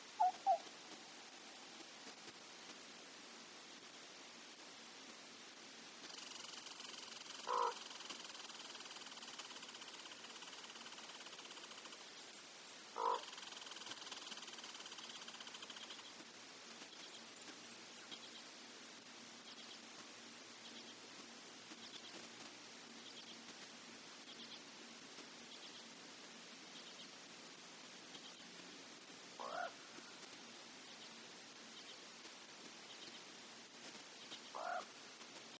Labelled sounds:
Northern Raven (Corvus corax)
- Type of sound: call